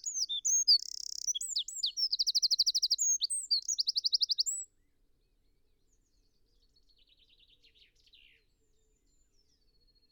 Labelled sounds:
Eurasian Wren (Troglodytes troglodytes)
- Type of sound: song